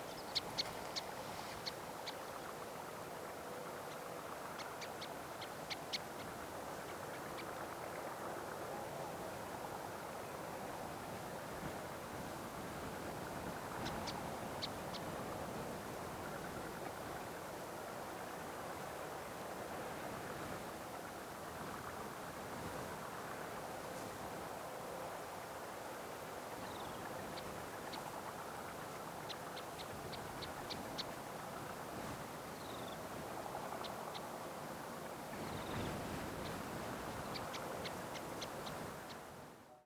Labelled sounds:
Streaked Scrub Warbler (Scotocerca inquieta)
- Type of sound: alarm call
- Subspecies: saharae
- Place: Metouia, Gabès, Tunisia
- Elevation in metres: 10
- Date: 2016-02-18 16:50